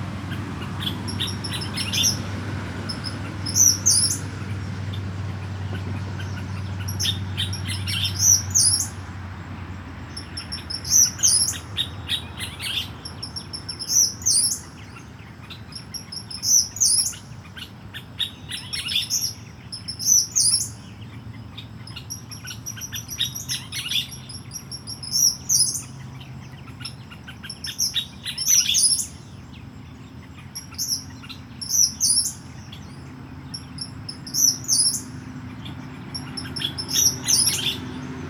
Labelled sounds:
Eastern Kingbird (Tyrannus tyrannus)